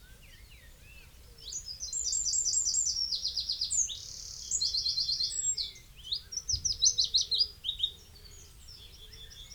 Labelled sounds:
Willow Warbler (Phylloscopus trochilus)
- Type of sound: call, song
- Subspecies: trochilus
- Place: Ryedale District, (near West Lutton), North Yorkshire, England, United Kingdom
- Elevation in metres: 100
- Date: 2020-04-11 06:56